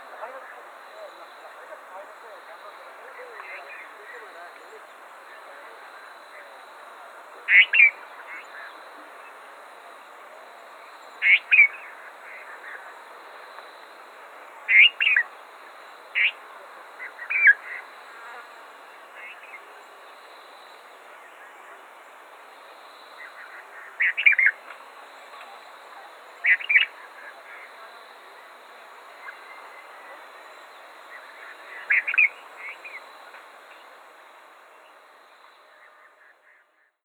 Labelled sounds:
Red-vented Bulbul (Pycnonotus cafer)